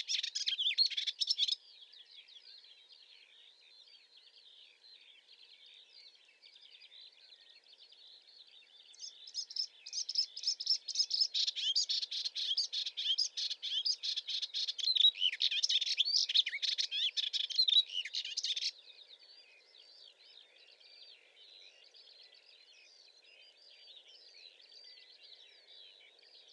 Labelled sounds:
Melodious Warbler (Hippolais polyglotta)
- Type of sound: song